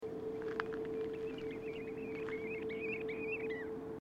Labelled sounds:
Common Ringed Plover (Charadrius hiaticula)
- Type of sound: call
- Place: Yanbu Al Bahr, Al Madinah Province, Saudi Arabia
- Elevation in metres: 20
- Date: 2018-11-11 17:00